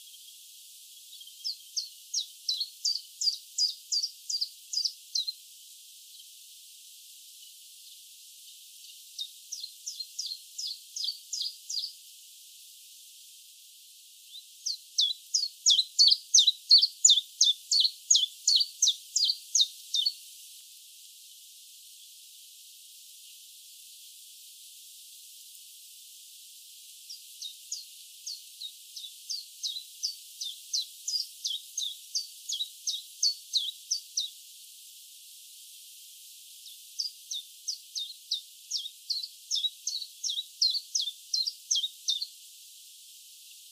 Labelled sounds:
Common Chiffchaff (Phylloscopus collybita)
- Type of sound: song
- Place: Aiguamolls de l'Empordà, Girona, Catalonia, Spain
- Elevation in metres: 0
- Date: 2014-03-14 12:00